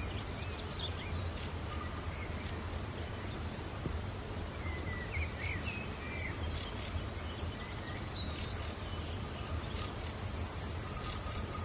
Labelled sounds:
Common Grasshopper Warbler (Locustella naevia)
- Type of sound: song